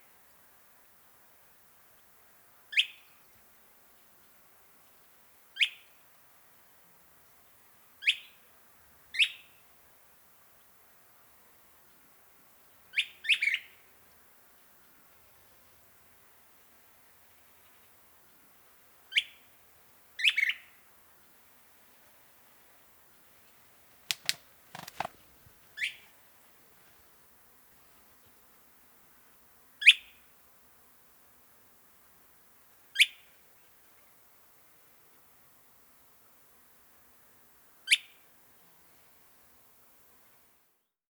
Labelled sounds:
Brown-crested Flycatcher (Myiarchus tyrannulus)
- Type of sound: call